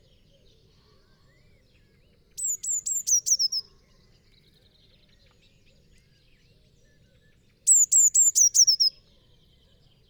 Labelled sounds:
Eurasian Blue Tit (Cyanistes caeruleus)
- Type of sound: song
- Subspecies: obscurus
- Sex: male
- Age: adult
- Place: Ryedale District (near Helperthorpe), North Yorkshire, England, United Kingdom
- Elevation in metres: 80
- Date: 2020-04-24 05:23
- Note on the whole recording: Blue tit song ... dpa 4060s in parabolic to MixPre3 ... not filtered ... background noise ... blue tit ... chaffinch ... blue tit ... the bird goes round its territory before returning to song post